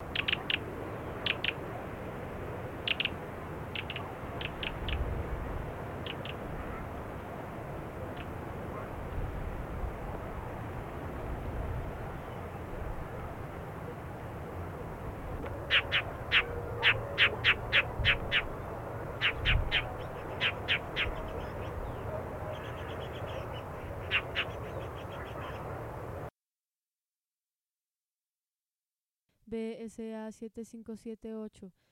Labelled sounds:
Apolinar's Wren (Cistothorus apolinari)
- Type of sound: call
- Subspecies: apolinari
- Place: Humedal de Tibanica, Bosa, Bogotá D.C., Colombia
- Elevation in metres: 2546
- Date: 2000-06-01